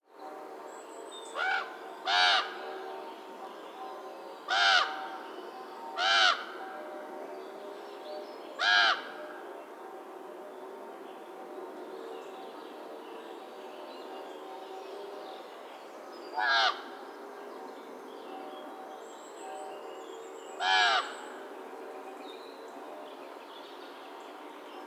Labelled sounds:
Northern Raven (Corvus corax)
- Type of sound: call
- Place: Hesse (near Frankfurt am Main), Darmstadt, Hessen, Germany
- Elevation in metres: 130
- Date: 2022-05-29 09:00